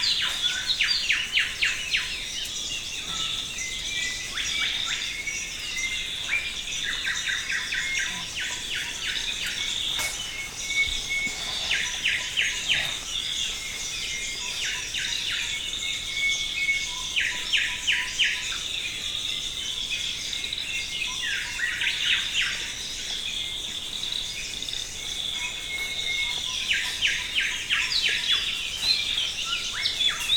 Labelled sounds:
Bougainville Whistler (Pachycephala richardsi)
- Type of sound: song